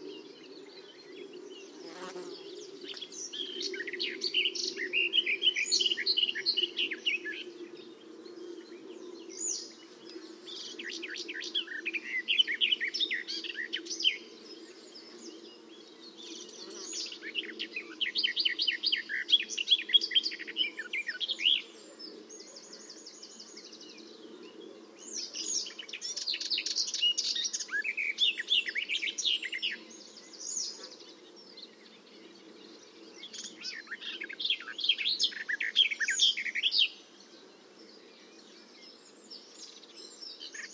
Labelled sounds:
Garden Warbler (Sylvia borin)
- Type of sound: song